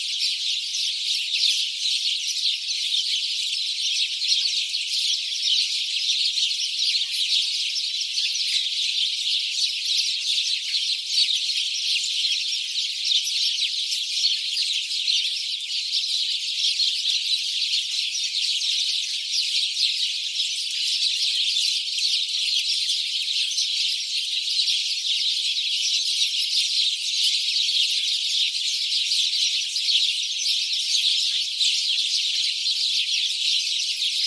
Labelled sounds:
House Sparrow (Passer domesticus)
- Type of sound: song